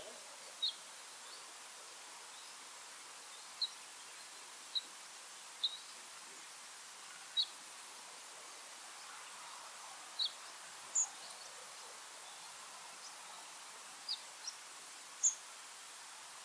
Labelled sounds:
Ortolan Bunting (Emberiza hortulana)
- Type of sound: flight call
- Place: Tessenderlo, Limburg, Vlaanderen, Belgium
- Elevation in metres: 20
- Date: 2018-09-01 09:20